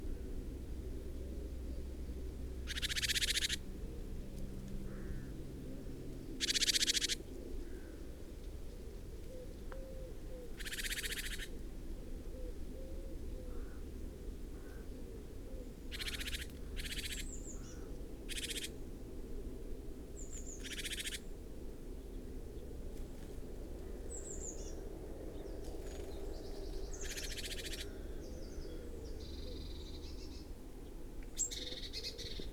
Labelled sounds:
Great Tit (Parus major)
- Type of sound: call
- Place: Ryedale District (near Helperthorpe), North Yorkshire, England, United Kingdom
- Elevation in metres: 80
- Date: 2013-08-13 07:00